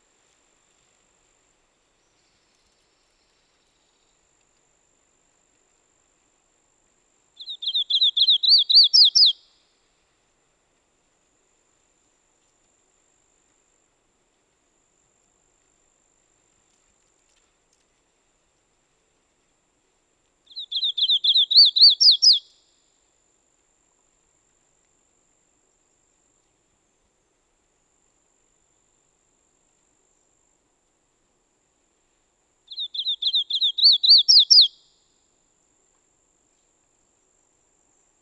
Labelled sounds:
Bahama Warbler (Setophaga flavescens)
- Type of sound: song